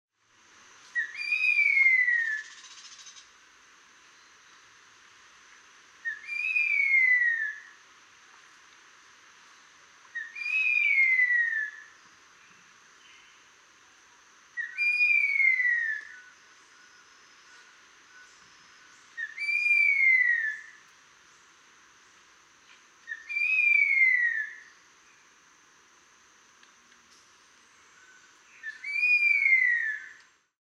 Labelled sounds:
Cinnamon Attila (Attila cinnamomeus)
- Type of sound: call
- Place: Chocopot, Paramaribo outskirts, Suriname
- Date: 2014-03-08 10:30